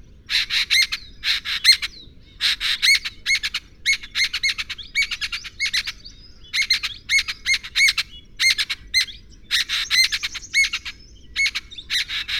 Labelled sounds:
Jungle Babbler (Argya striata)
- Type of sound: call